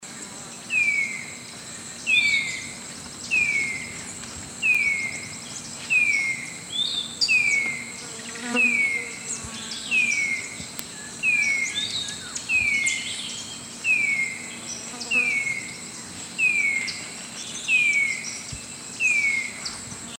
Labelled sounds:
Slaty-capped Shrike-Vireo (Vireolanius leucotis)
- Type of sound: song
- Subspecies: leucotis
- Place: Pastaza: Churunalpi, 5 km N Canelos, Ecuador
- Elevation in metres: 600
- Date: 1996-09-15